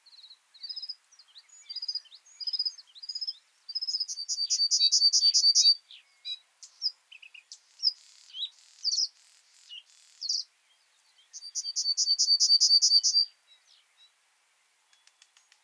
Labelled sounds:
Yellowhammer (Emberiza citrinella)
- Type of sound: song